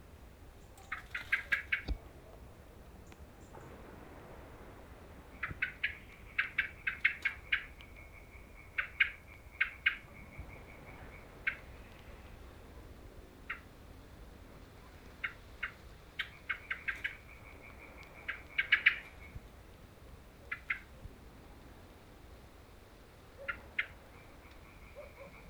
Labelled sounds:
Common Blackbird (Turdus merula)
- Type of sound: alarm call
- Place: Messinia (near Peroulia), Peloponnese, Peloponnisos Dytiki Ellada ke Ionio, Greece
- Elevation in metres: 40
- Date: 2017-03-22 19:00